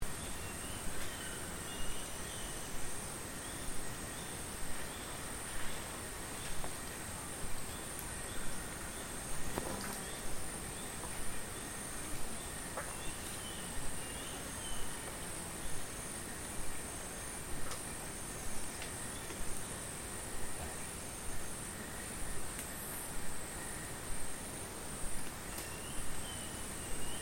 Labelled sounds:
Klaas's Cuckoo (Chrysococcyx klaas)
- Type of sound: song
- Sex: male
- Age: adult
- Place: Lobeke National Park, park entry, Cameroon
- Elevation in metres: 500
- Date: 2019-03-15 17:00
- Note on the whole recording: Heard on forest interior near a small creek. Recording distance was 15 meters, maybe